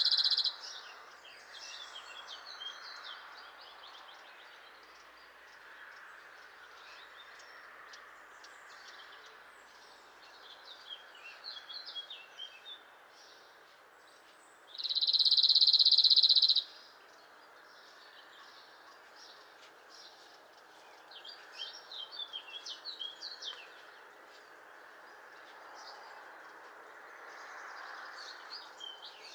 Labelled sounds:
Cirl Bunting (Emberiza cirlus)